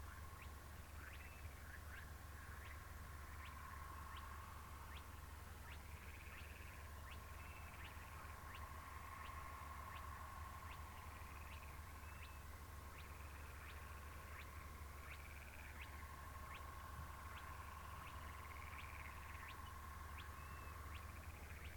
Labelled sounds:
Water Rail (Rallus aquaticus)
- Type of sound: flight call
- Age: adult
- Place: Arrondissement d'Abbeville (near Noyelles-sur-Mer), Somme, Hauts-de-France, France
- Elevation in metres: 10
- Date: 2021-06-08 00:19